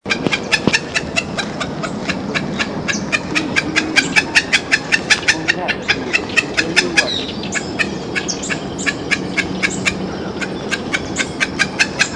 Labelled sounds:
Grey-cowled Wood Rail (Aramides cajaneus)
- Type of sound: call
- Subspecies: cajaneus
- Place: Reserva Costanera Sur, Buenos Aires, Autonomous City of Buenos Aires, Argentina
- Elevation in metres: 0
- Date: 2005-04-09